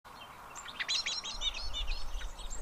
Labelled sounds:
Common Blackbird (Turdus merula)
- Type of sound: alarm call
- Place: refugio de la serpiente, estepa, Sevilla, Andalucía, Spain
- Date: 2015-01-10
- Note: Near a bird feeder. Mountains with forest of Pinus Alepensis. Cerca de un comedero de pájaros. Montañas con bosque de Pinus alepensis